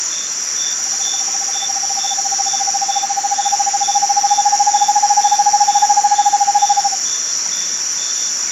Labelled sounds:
Black-capped Screech Owl (Megascops atricapilla)
- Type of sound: song
- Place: Antonina, Parana Pousada Vila Flor Sede Orninthos, Brazil
- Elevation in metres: 120
- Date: 2019-04-13 19:01